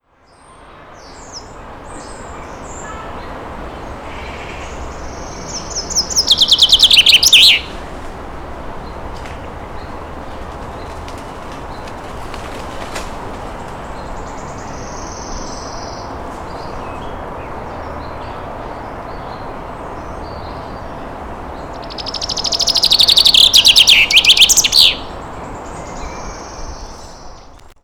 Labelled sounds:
Common Chaffinch (Fringilla coelebs)
- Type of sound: song
- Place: Gothenburg, Göteborg, Västra Götalands län, Sweden
- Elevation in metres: 50
- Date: 2017-06-02 10:00